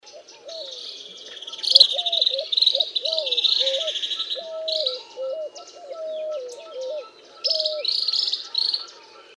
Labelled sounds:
Tropical Kingbird (Tyrannus melancholicus)
- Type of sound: call
- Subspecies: satrapa
- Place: nr Puerto Arista, Chiapas, Mexico
- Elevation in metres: 10
- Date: 2015-03-30 08:23